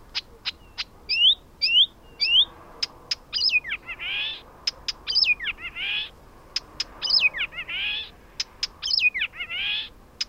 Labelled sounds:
Blyth's Reed Warbler (Acrocephalus dumetorum)
- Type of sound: song